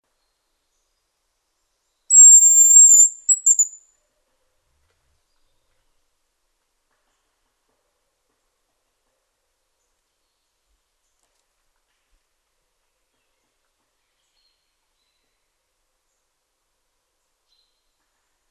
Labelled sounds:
Hazel Grouse (Tetrastes bonasia)
- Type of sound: call, song
- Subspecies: bonasia
- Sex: female, male
- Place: Gmina Stary Brus (near Kołacze), włodawski, lubelskie, Poland
- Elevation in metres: 160
- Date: 2015-04-06 15:00